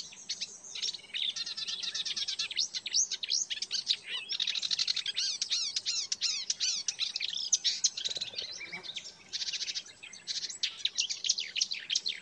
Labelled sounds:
Marsh Warbler (Acrocephalus palustris)